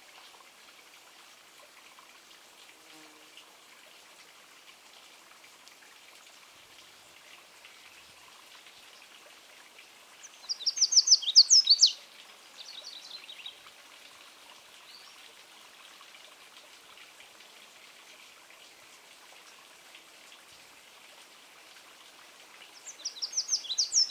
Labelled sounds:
Red-faced Warbler (Cardellina rubrifrons)
- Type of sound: song